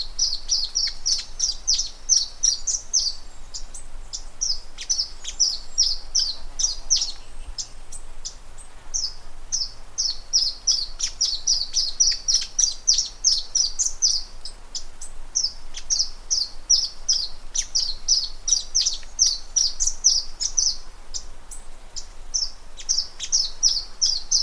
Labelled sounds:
Chestnut-bellied Flowerpiercer (Diglossa gloriosissima)
- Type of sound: song